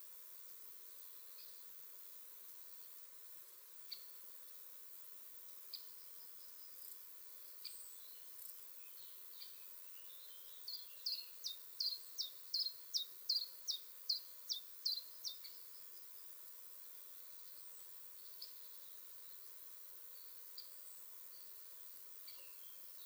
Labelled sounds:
Common Chiffchaff (Phylloscopus collybita)